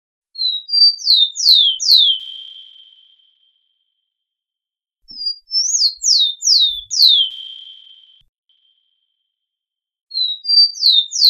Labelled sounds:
Rufous-collared Sparrow (Zonotrichia capensis)
- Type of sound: song, macho
- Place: Diadema, São Paulo, Brazil
- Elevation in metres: 800
- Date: 2013-02-01 08:30